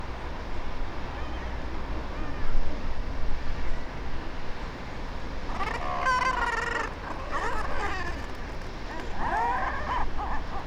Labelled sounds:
Common Murre (Uria aalge)
- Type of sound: call, wing beats
- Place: Bempton Cliffs, East Riding of Yorkshire, England, United Kingdom
- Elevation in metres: 60
- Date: 2019-12-13 10:02